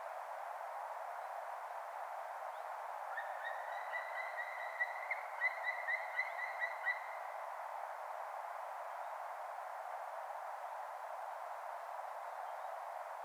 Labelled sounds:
Black Woodpecker (Dryocopus martius)
- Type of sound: song